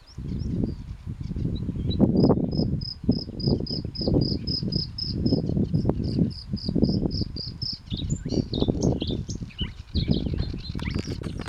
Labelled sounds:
Bluethroat (Luscinia svecica)
- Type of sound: song